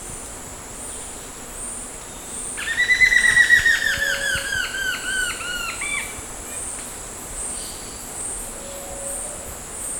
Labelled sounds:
Amazonian Barred Woodcreeper (Dendrocolaptes certhia)
- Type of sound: song
- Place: Surama Ecolodge, Guyana
- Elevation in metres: 130
- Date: 2015-01-31 15:30